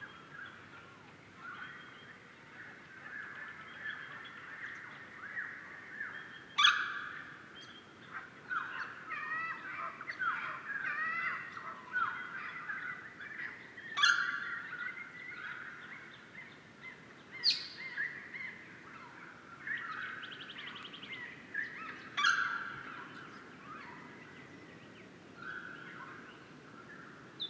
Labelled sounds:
Noisy Friarbird (Philemon corniculatus)